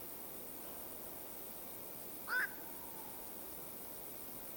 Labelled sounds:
Black-crowned Night Heron (Nycticorax nycticorax)
- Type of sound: nocturnal flight call
- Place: Albussac, Corrèze, Nouvelle-Aquitaine, France
- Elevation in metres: 440
- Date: 2021-08-21 00:35